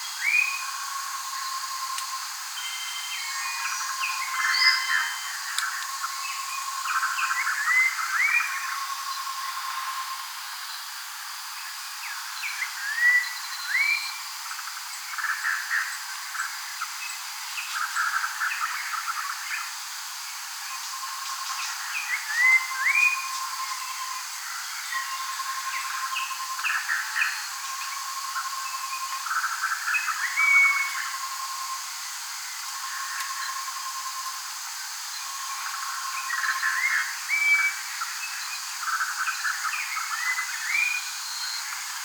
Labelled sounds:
Tanzanian Illadopsis (Illadopsis distans)
- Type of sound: song